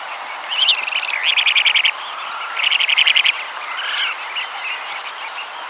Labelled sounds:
Kentish Plover (Charadrius alexandrinus)
- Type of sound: song
- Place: Vic-la-Gardiole, Hérault, Occitanie, France
- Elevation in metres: 0
- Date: 2017-04-22 08:00